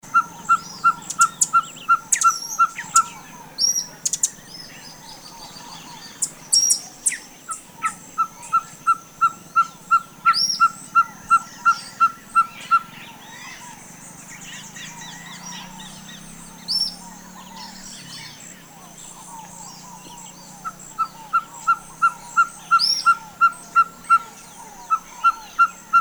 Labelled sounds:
Ferruginous Pygmy Owl (Glaucidium brasilianum)
- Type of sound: canto
- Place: Hotel Fazenda Sete Cidades, Brasileira-PI, Piauí, Brazil
- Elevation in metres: 220
- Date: 2016-04-20 06:35